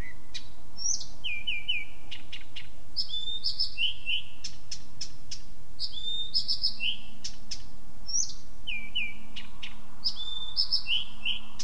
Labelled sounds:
Blyth's Reed Warbler (Acrocephalus dumetorum)
- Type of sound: song